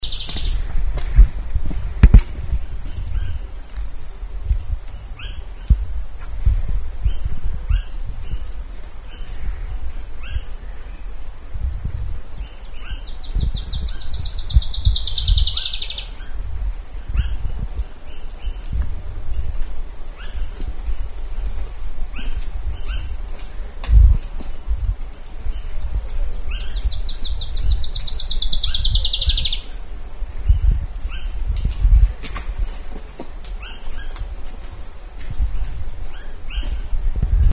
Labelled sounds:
Black-crested Warbler (Myiothlypis nigrocristata)
- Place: Parque Natural Chicaque, Colombia
- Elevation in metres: 2200
- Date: 2009-08-08 10:00